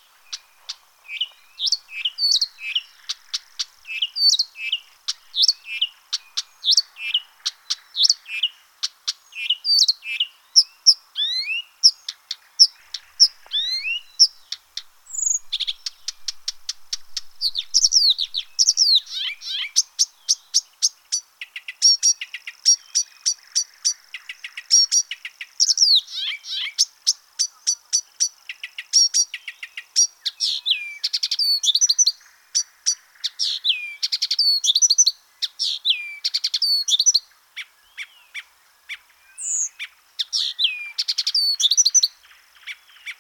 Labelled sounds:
Blyth's Reed Warbler (Acrocephalus dumetorum)